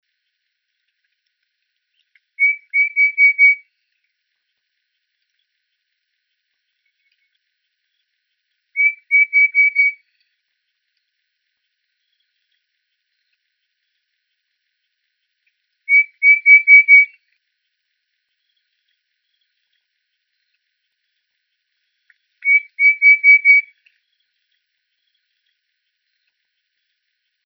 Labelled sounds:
Rufous-capped Babbler (Cyanoderma ruficeps)
- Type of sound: song
- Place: Nanling NNR, Shaoguan, Guangdong, China
- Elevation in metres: 950
- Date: 2020-06-06 08:00